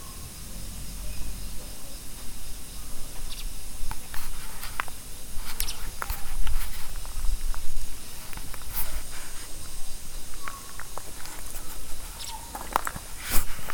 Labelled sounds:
Streaked Spiderhunter (Arachnothera magna)
- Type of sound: call
- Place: Frasers Hill, Malaysia
- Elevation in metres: 1300
- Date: 2018-06-10 15:30